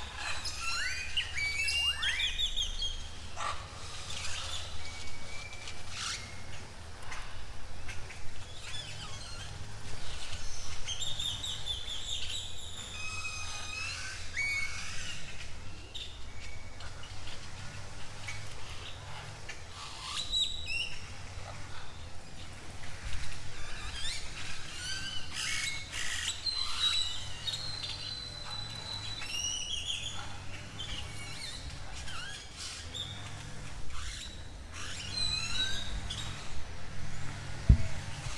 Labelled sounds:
Melodious Blackbird (Dives dives)
- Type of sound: song